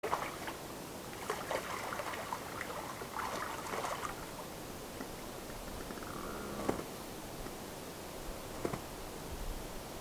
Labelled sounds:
Smew (Mergellus albellus)
- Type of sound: song
- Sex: male
- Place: Momskiy Natsional'nyy Ulus, Sakha Republic, Russian Federation
- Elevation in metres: 500
- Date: 2021-06-13 05:30